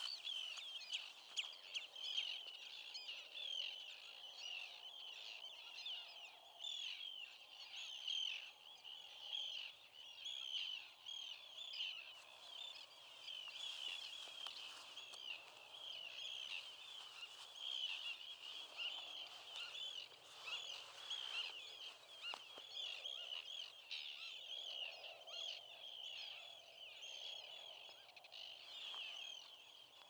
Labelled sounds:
Arctic Tern (Sterna paradisaea)